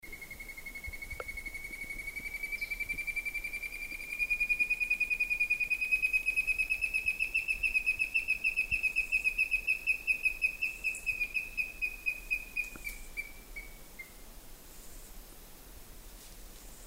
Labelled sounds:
Tyrannine Woodcreeper (Dendrocincla tyrannina)
- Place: RN Río Blanco.Manizales. Caldas, Colombia
- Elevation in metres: 2800
- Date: 2009-04-03 17:40